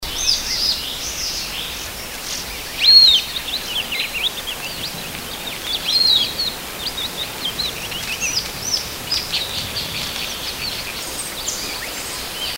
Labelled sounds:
Speckled Mousebird (Colius striatus)
- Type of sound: call
- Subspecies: nigricollis
- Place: Mount Kupe, Max's Trail, Nyasoso, Cameroon
- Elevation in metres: 1300
- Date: 2012-03-31